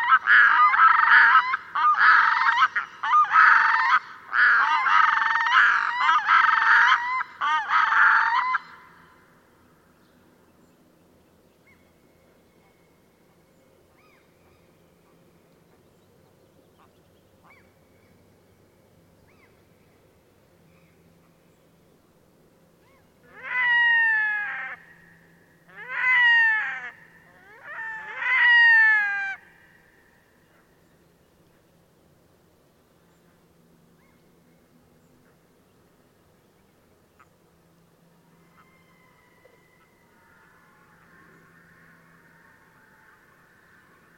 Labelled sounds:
Red-throated Loon (Gavia stellata)